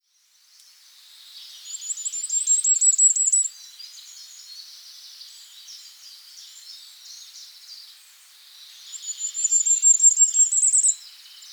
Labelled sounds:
Common Firecrest (Regulus ignicapilla)
- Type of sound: song
- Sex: male
- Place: Schiermonnikoog, Schiermonnikoog, Friesland, Netherlands
- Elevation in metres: 10
- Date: 2015-05-03 14:00